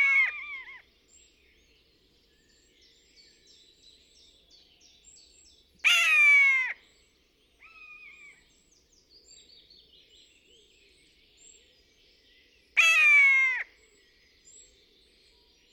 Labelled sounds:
Common Buzzard (Buteo buteo)
- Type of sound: alarm call